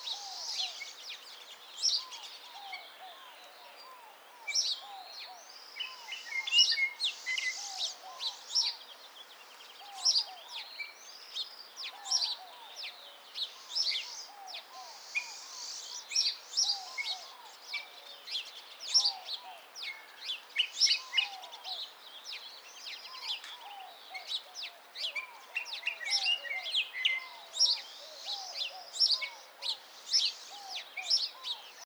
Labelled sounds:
Scott's Oriole (Icterus parisorum)